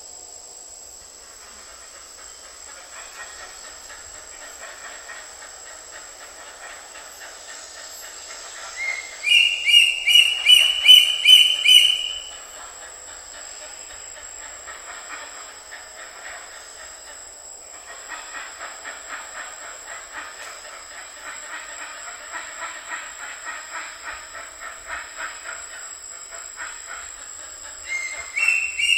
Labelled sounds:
Moluccan Goshawk (Accipiter henicogrammus)
- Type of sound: song